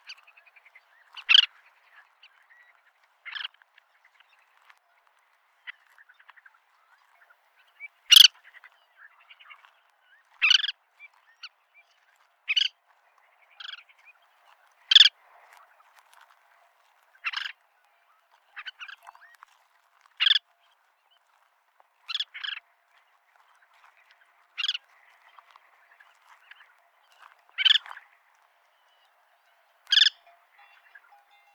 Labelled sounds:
Collared Pratincole (Glareola pratincola)